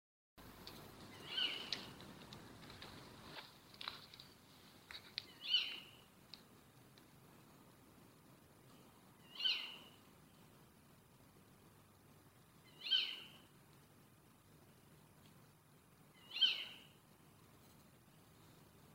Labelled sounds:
Tawny Owl (Strix aluco)
- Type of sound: call
- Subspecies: sylvatica
- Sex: female
- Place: Norwich, United Kingdom
- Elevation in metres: 30
- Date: 2015-12-31 22:30